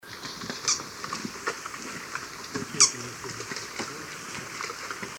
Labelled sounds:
Buff-winged Starfrontlet (Coeligena lutetiae)
- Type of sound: flight call
- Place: Pichincha: Yanacocha, Volcán Pichincha, Ecuador
- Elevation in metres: 3465
- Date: 1993-02-20 11:32